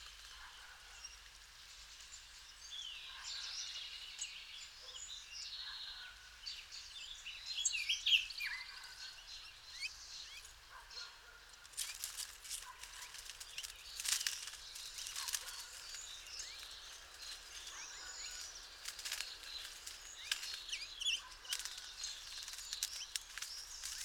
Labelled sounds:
Black-headed Grosbeak (Pheucticus melanocephalus)
- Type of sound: song